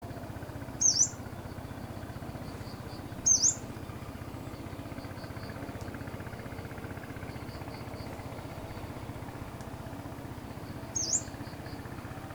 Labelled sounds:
Yellow-browed Warbler (Phylloscopus inornatus)
- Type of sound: call
- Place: “ Near Cixi” Hangzhou Bay Wetlands Centre, China
- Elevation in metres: 5
- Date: 2010-10-06 08:40